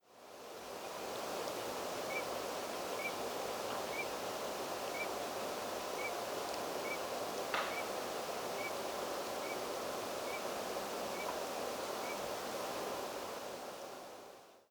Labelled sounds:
Eurasian Teal (Anas crecca)
- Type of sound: nocturnal flight call
- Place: Tarnos, Landes, Nouvelle-Aquitaine, France
- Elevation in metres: 40
- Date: 2021-03-23 01:18